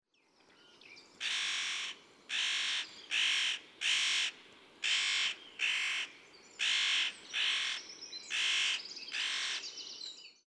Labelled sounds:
Spotted Nutcracker (Nucifraga caryocatactes)
- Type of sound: call
- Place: Knyszyn Forest (near Kopna Góra), Podlaskie, Poland
- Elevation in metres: 160
- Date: 2018-04-20 07:00